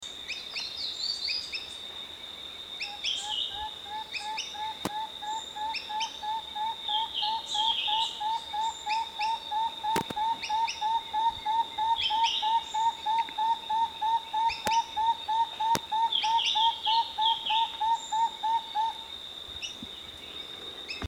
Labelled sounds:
Spotted Bamboowren (Psilorhamphus guttatus)
- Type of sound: song
- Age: adult
- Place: Sao Jose dos Campos, state of Sao Paulo, Brazil
- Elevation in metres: 700
- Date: 2021-06-04 06:30